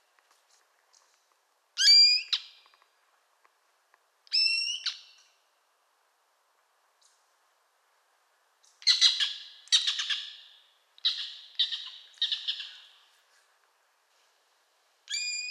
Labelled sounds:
Eared Quetzal (Euptilotis neoxenus)